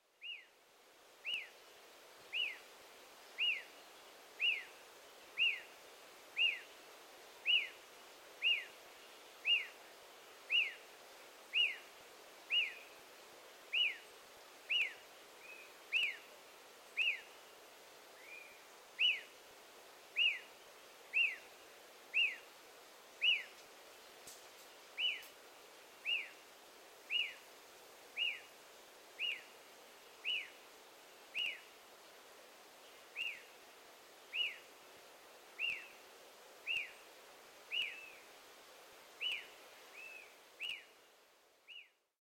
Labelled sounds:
Chilean Elaenia (Elaenia chilensis)
- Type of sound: song
- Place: Cabo de Hornos, Antártica Chilena, Magallanes and Antártica Chilena Region, Chile
- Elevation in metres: 140
- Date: 2013-11-25 06:30